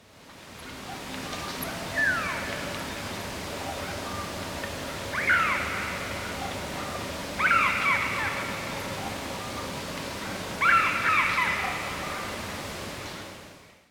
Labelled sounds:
Australian Owlet-nightjar (Aegotheles cristatus)
- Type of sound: song
- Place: Dharug National Park (near Gunderman), New South Wales, Australia
- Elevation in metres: 220
- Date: 2013-10-22 02:00